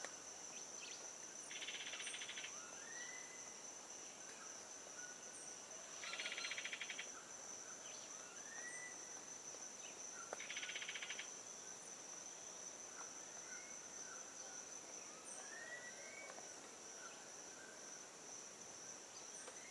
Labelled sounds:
Black-faced Cotinga (Conioptilon mcilhennyi)
- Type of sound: song